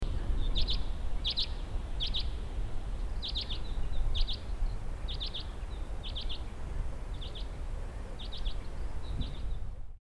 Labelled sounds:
Common Redpoll (Acanthis flammea)
- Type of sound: flight call
- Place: Gmina Lipowiec Kościelny, mławski, mazowieckie, Poland
- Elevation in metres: 160
- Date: 2014-02-09 11:00